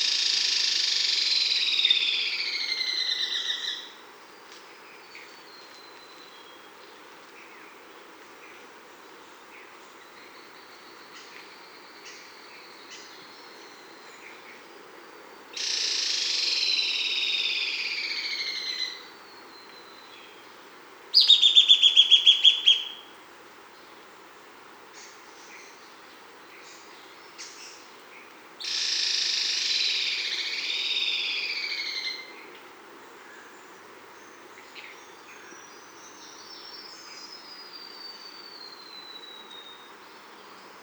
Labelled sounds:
Rufous-breasted Leaftosser (Sclerurus scansor)